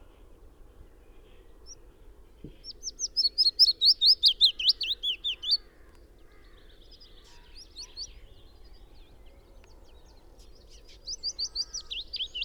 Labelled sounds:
Willow Warbler (Phylloscopus trochilus)
- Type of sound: song
- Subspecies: trochilus
- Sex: male
- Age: adult
- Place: Ryedale District, (near West Lutton), North Yorkshire, England, United Kingdom
- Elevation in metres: 100
- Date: 2020-04-14 08:23